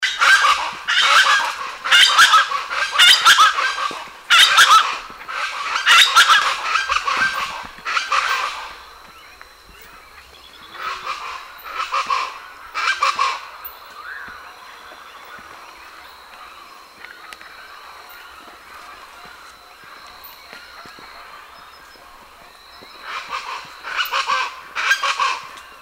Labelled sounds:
Plain Chachalaca (Ortalis vetula)
- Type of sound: call
- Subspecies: vetula
- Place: Guatemala Tikal National Park, old airstrip, Peten, Guatemala
- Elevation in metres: 240
- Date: 2013-03-11 05:30